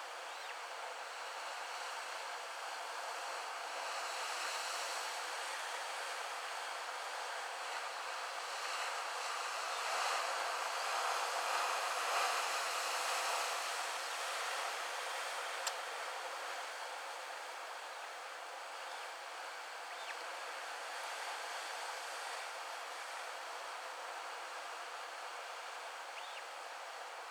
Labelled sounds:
Elliot's Storm Petrel (Oceanites gracilis)